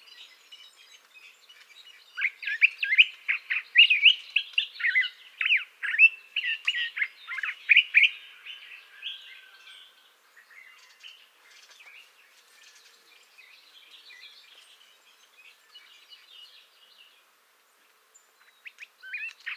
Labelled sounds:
Curve-billed Thrasher (Toxostoma curvirostre)